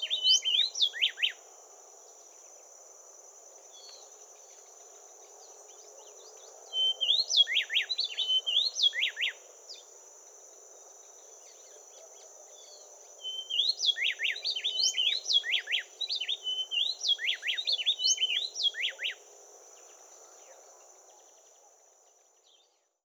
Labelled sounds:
Speckle-breasted Wren (Pheugopedius sclateri)
- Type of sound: duet